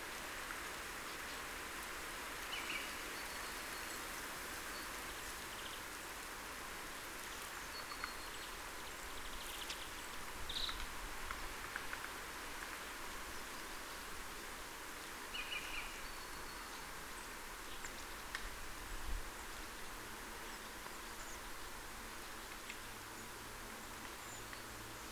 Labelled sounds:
Eurasian Nuthatch (Sitta europaea)
- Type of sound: song